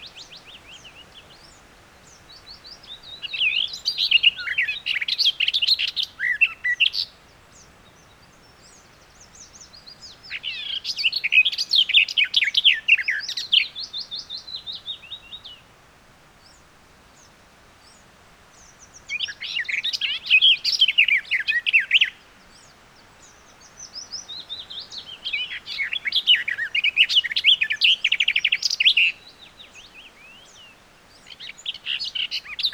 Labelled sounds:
Garden Warbler (Sylvia borin)